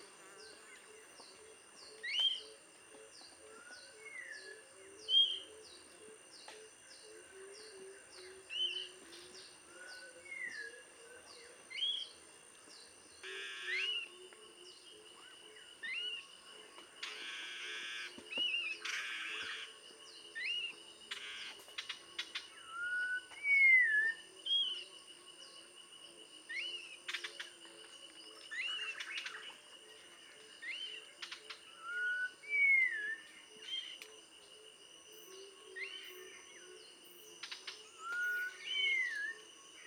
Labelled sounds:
White-tailed Alethe (Alethe diademata)